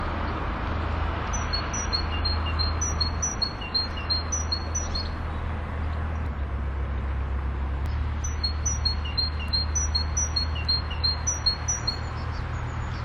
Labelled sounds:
Great Tit (Parus major)
- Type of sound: aberrant, song
- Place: Lappeenranta, Lappeenranta, South Karelia, Finland
- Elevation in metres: 10
- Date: 2016-04-04 19:40